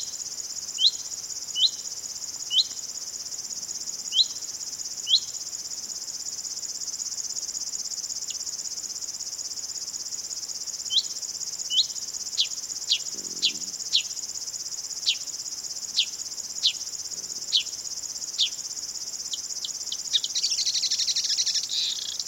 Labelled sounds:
Marsh Warbler (Acrocephalus palustris)
- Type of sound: song